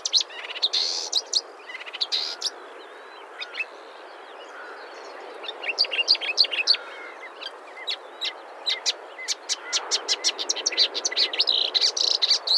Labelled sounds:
Marsh Warbler (Acrocephalus palustris)
- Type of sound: song